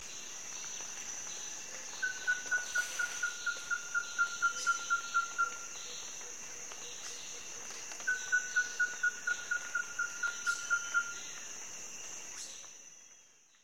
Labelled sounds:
Yellow-throated Tinkerbird (Pogoniulus subsulphureus)
- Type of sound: song
- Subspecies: chrysopygus
- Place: Forêt classée de Yapo, Lagunes District, Ivory Coast
- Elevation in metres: 70
- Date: 2020-01-17 07:30